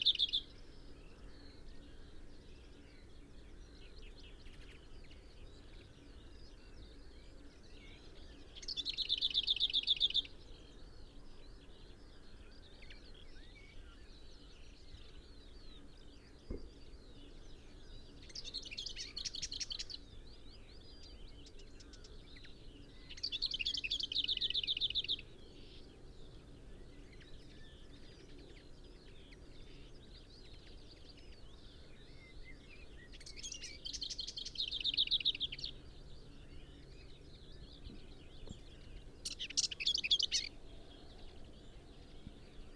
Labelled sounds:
Lesser Whitethroat (Curruca curruca)
- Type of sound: song